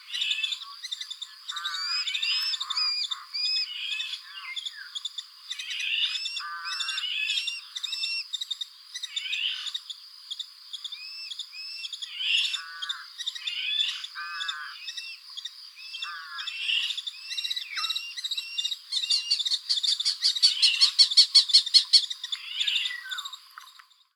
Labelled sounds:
Red-footed Falcon (Falco vespertinus)